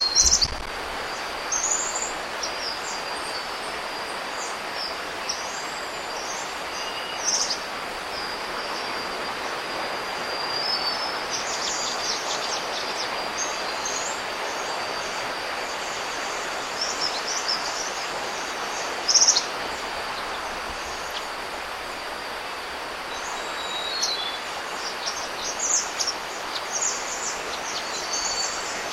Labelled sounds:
Bar-winged Flycatcher-shrike (Hemipus picatus)
- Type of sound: song
- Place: Mount Kinabalu, Jalan Kinabalu, Sabah, Malaysia
- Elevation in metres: 1800
- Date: 2013-08-16 09:00